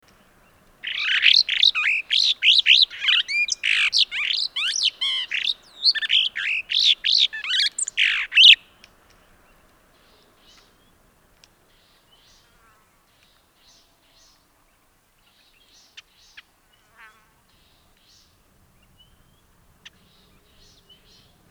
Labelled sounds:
Shelley's Starling (Lamprotornis shelleyi)
- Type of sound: song
- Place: Negele - Filtu Road, 32 km east of Negele, Ethiopia
- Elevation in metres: 1200
- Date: 2015-01-04 13:00
- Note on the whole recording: natural vocalization; song a single bird perched on the top of a tall bush at the interface between dense thornscrub and agricultural land